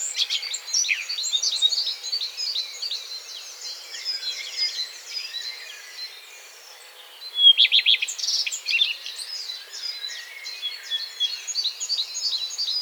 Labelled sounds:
Common Redstart (Phoenicurus phoenicurus)
- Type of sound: song